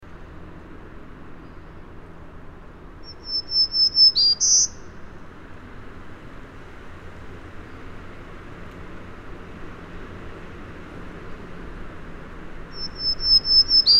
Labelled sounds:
Black-throated Green Warbler (Setophaga virens)
- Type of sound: song
- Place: Lancy Brook Wetlands Brookline / Mason, Hillsborough County, New Hampshire, United States
- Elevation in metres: 110
- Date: 2019-05-11 09:30